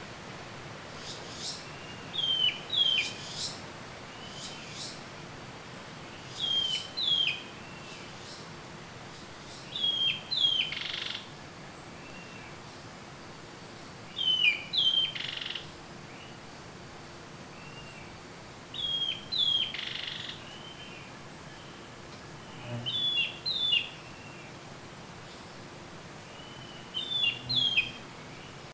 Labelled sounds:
Eastern Woodhaunter (Automolus subulatus)
- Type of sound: song